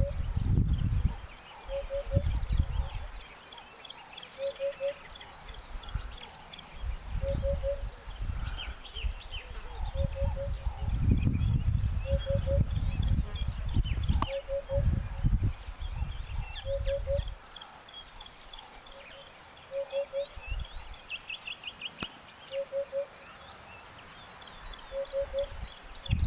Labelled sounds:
African Hoopoe (Upupa africana)
- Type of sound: call